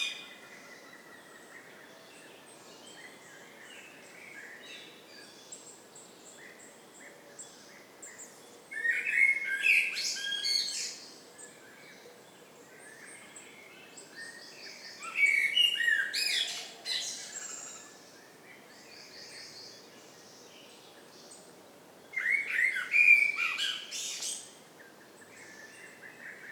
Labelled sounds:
Common Blackbird (Turdus merula)
- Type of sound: song